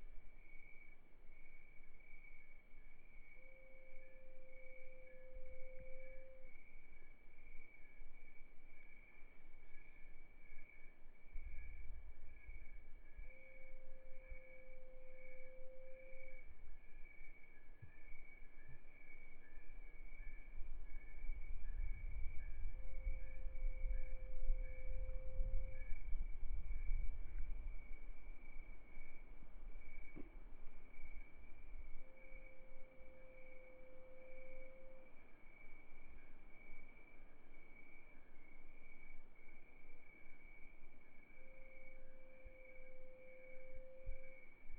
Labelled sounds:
Buff-spotted Flufftail (Sarothrura elegans)
- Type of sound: song